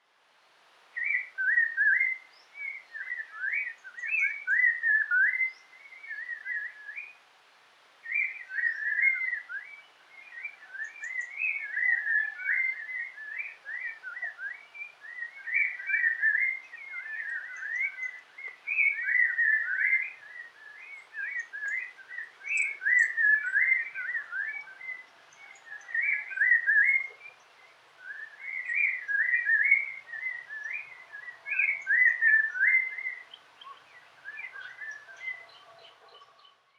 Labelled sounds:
Abbott's Babbler (Malacocincla abbotti)
- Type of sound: song
- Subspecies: altera
- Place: Ban Sivilay, Vientiane Province, Laos
- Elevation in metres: 180
- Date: 2023-01-20 08:00